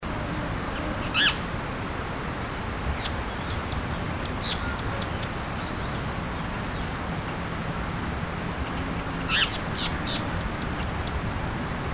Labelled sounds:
Metallic Starling (Aplonis metallica)
- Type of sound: call
- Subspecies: nitida
- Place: Ranongga, Western Province, Solomon Islands
- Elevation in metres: 150
- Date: 2006-12-15 17:30
- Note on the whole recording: Tape ref. Edirol 15_1730